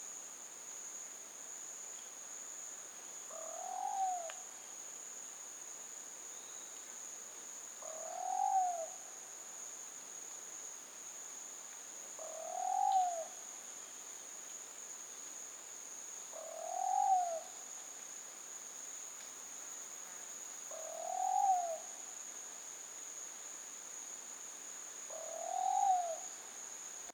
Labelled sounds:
Ruddy Pigeon (Patagioenas subvinacea)
- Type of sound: call
- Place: Ixiamas (near Alto Madidi), Iturralde, Departamento de La Paz, Bolivia
- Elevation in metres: 280
- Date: 2021-10-25 15:59